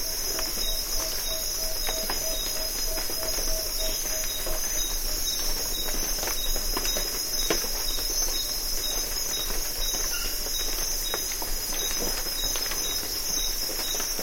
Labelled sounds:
Tawny-bellied Screech Owl (Megascops watsonii)
- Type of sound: song